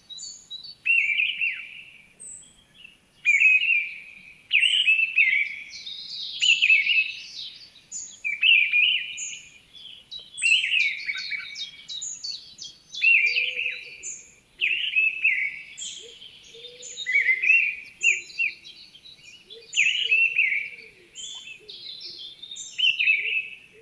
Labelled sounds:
Mistle Thrush (Turdus viscivorus)
- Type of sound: song